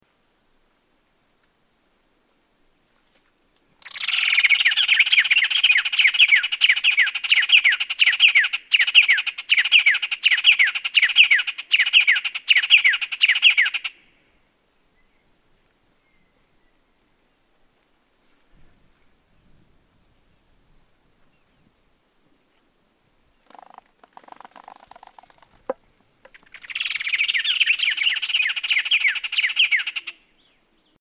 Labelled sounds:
White-rumped Tanager (Cypsnagra hirundinacea)
- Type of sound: canto
- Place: Fazenda Ecológica, Taquarucu-TO, Tocantins, Brazil
- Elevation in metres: 570
- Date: 2016-03-12 11:30
- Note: remarks:Casal fazendo dueto. Som mecânico também; habitat:Cerrado; recorder:Sony PCM-M10; microphone:Sennheiser ME-066; volume setting:5.; weather:Ensolarado